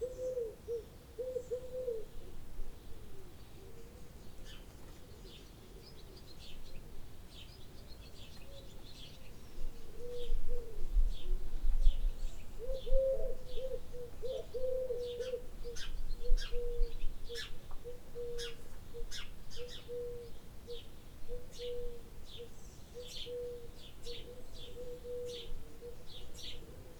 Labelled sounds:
Barn Swallow (Hirundo rustica)
- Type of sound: call